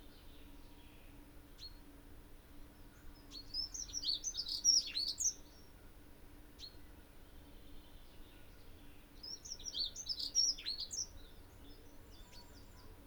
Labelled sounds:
Dunnock (Prunella modularis)
- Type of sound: song